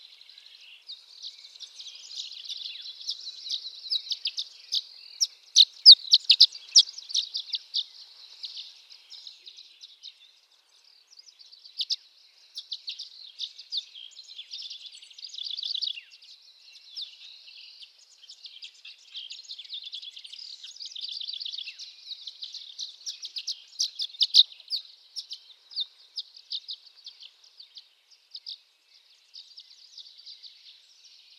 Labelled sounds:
Violet-green Swallow (Tachycineta thalassina)
- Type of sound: dawn song